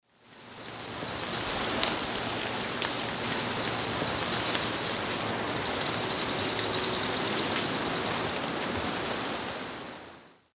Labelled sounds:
Rufous-tailed Tyrant (Knipolegus poecilurus)
- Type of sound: call
- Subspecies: peruanus
- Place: Napo: km 13 Loreto road, Ecuador
- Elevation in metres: 1100
- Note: Moore et al. 2013: Bird Sounds of Ecuador DVD Pair gathering nesting material